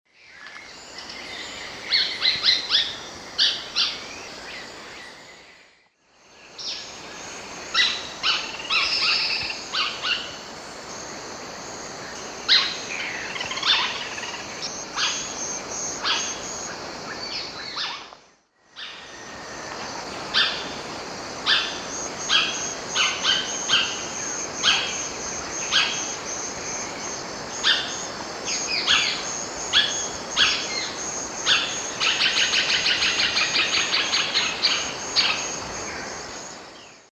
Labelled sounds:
Olive-backed Foliage-gleaner (Automolus infuscatus)
- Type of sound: call
- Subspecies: infuscatus
- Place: Orellana: 'Tiputini Biodiversity Station', Ecuador
- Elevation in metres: 235